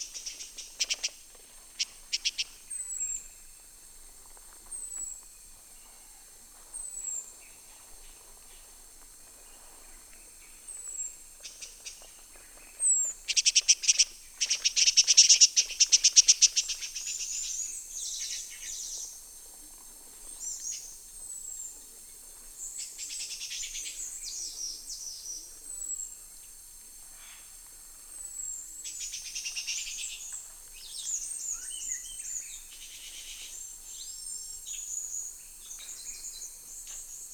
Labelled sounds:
Yellow-eyed Black Flycatcher (Melaenornis ardesiacus)